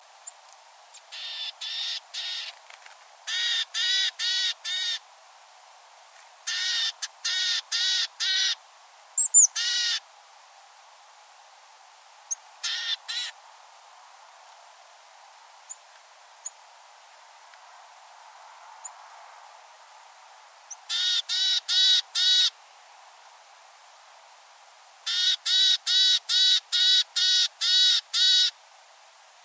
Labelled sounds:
Willow Tit (Poecile montanus)
- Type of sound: call
- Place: Straumsbukta SNI, Norway
- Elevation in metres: 10
- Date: 2017-02-14 14:30
- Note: Sennheiser in Olsen Wing Array